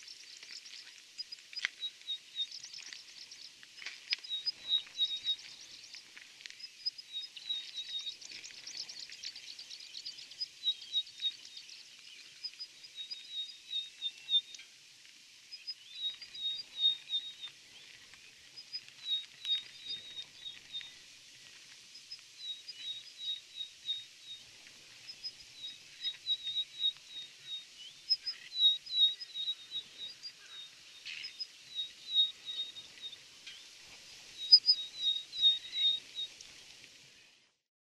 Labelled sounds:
Wing-snapping Cisticola (Cisticola ayresii)
- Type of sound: display flight